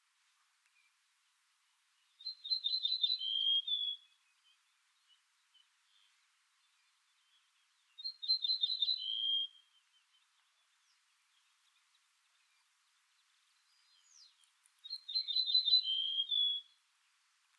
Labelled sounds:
Ortolan Bunting (Emberiza hortulana)
- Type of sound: song